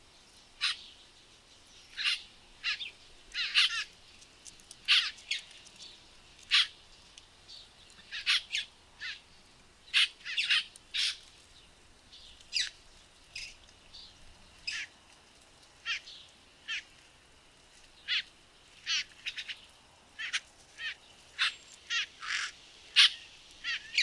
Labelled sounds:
Tricolored Blackbird (Agelaius tricolor)
- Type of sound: call